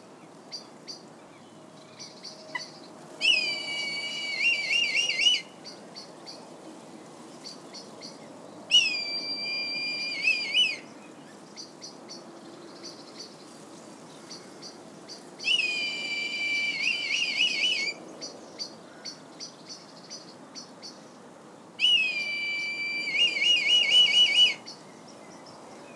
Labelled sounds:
Red Kite (Milvus milvus)
- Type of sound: call